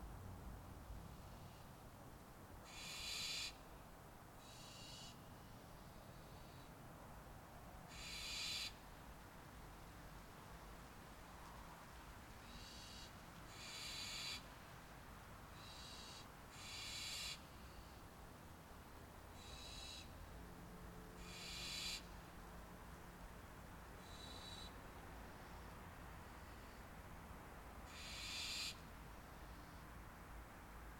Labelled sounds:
Western Barn Owl (Tyto alba)